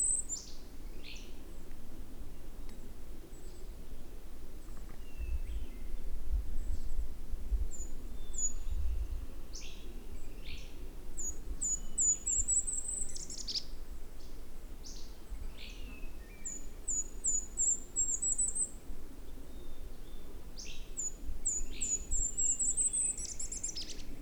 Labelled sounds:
Golden-crowned Kinglet (Regulus satrapa)
- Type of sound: song